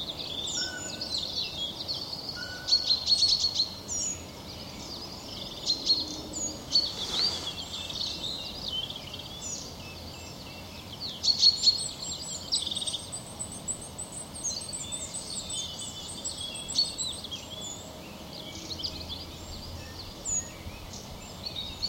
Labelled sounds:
Eurasian Pygmy Owl (Glaucidium passerinum)
- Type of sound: song